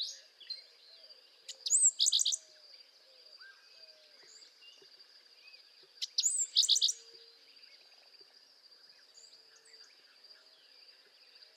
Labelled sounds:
Five-striped Sparrow (Amphispizopsis quinquestriata)
- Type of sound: song